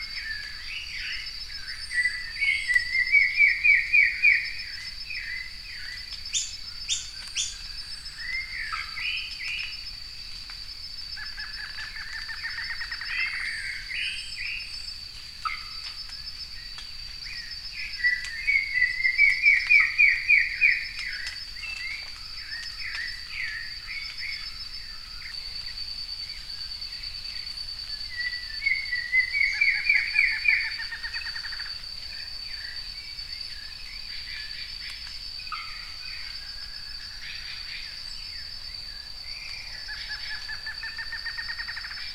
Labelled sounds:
White-browed Antpitta (Hylopezus ochroleucus)
- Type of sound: song
- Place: Chapada de Araripe, Ceará, Brazil
- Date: 2004-01-30 06:45
- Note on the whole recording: ID certainty 100%. (Archiv. tape 305 side A track 5 seq. A)